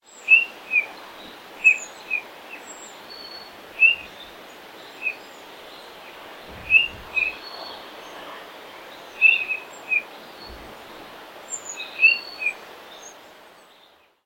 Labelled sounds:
Eurasian Bullfinch (Pyrrhula pyrrhula)
- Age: juvenile
- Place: Appuljärvi, Vehmaa, Vakka-Suomi, Finland
- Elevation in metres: 30
- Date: 2008-07-01 07:00